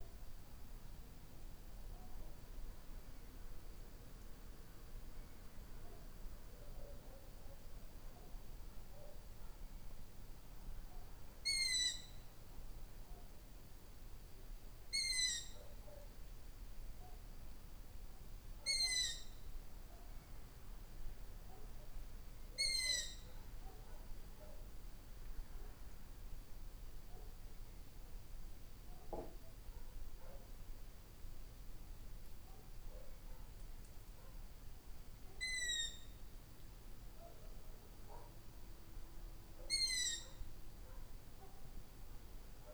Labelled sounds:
Long-eared Owl (Asio otus)
- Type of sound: begging call, hatchling or nestling
- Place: Quinta da Vinagreira, Angra do Heroísmo, Açores, Portugal
- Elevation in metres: 130
- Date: 2023-07-22 00:08